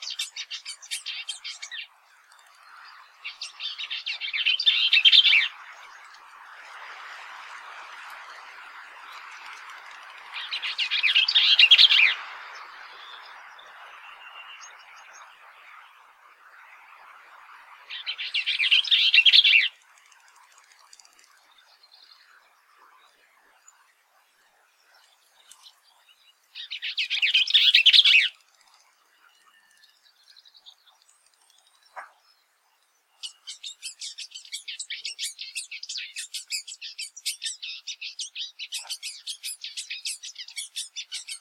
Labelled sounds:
Bell's Vireo (Vireo bellii)
- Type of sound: song